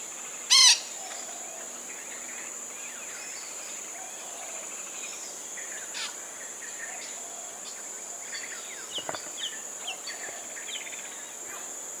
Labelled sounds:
Long-tailed Parakeet (Psittacula longicauda)
- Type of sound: call
- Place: Kranji Marshes, Singapore
- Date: 2020-06-28 18:46
- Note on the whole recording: Calling from a perch, last 4-5 calls as it flew off